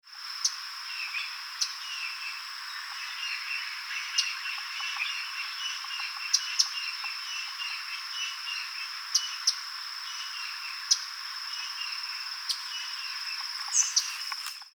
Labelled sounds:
Spotted Flycatcher (Muscicapa striata)
- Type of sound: call
- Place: Ngulia Lodge, Tsavo West NP, Kenya
- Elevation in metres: 950
- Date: 2017-04-03 07:30